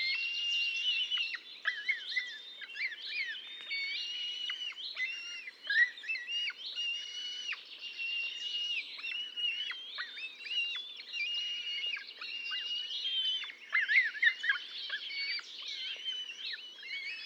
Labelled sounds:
White-tailed Eagle (Haliaeetus albicilla)
- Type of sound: begging call